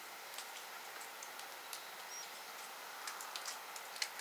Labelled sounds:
Common Sandpiper (Actitis hypoleucos)
- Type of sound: nocturnal flight call
- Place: Arrondissement Brugge (near Brugge), West-Vlaanderen, Vlaams Gewest, Belgium
- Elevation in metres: 10
- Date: 2024-05-01 05:00